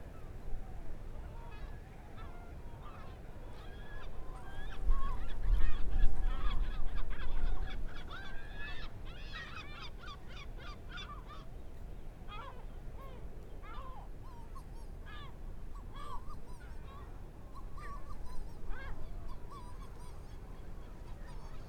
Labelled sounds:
Manx Shearwater (Puffinus puffinus)
- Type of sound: call